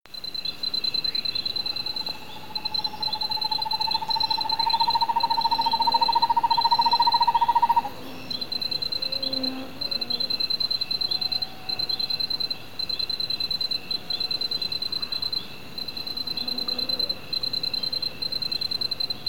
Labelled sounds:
Buff-fronted Owl (Aegolius harrisii)
- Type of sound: song
- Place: General Obligado, Santa Fe, Argentina
- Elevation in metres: 60
- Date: 2021-02-13 23:47